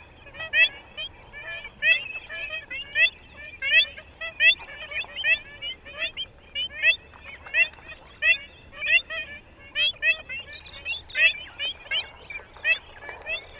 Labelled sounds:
Andean Avocet (Recurvirostra andina)
- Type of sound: call